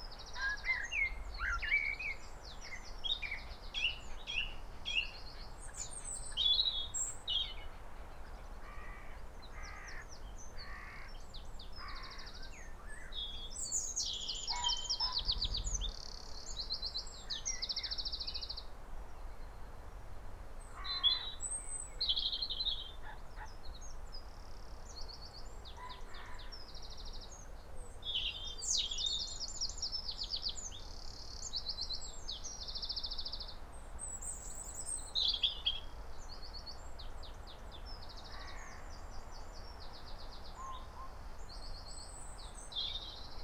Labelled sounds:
Common Blackbird (Turdus merula)
- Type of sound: song